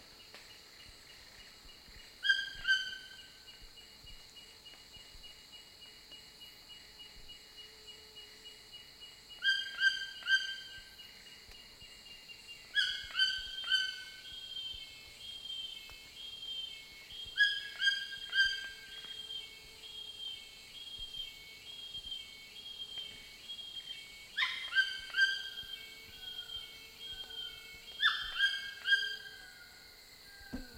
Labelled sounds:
White-throated Toucan (Ramphastos tucanus)